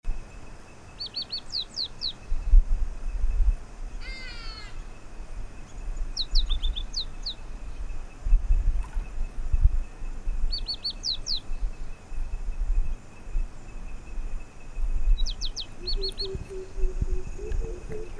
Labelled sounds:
African Pied Wagtail (Motacilla aguimp)
- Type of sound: song
- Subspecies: vidua
- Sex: male
- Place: Moa River Tiwai Island Wildlife Sanctuary, Sierra Leone
- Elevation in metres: 1300
- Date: 2022-12-05 16:30